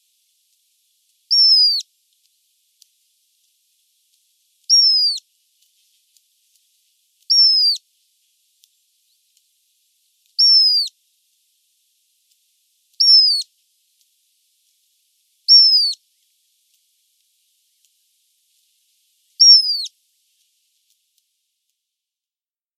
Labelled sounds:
Mouse-colored Thistletail (Asthenes griseomurina)
- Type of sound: call
- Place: Cajanuma, Podocarpus NP, Ecuador
- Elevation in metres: 2500
- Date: 2014-12-18 07:30